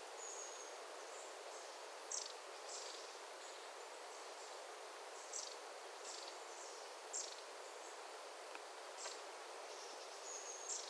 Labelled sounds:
Long-tailed Tit (Aegithalos caudatus)
- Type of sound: call